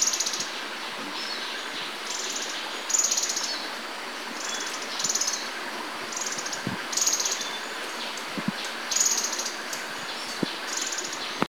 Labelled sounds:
Chapin's Flycatcher (Muscicapa lendu)
- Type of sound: call